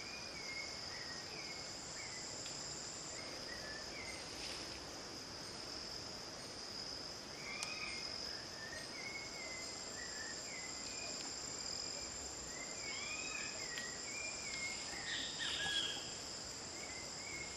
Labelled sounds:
Cocoa Thrush (Turdus fumigatus)
- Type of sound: song